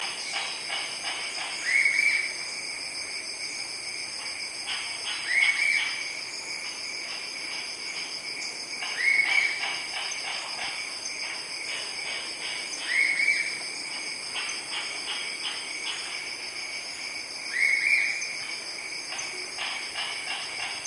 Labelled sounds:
Ornate Pitta (Pitta concinna)
- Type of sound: call
- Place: Lewoleba, Lembata, Nusa Tenggara, Indonesia
- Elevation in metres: 5
- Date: 2009-12-30 18:00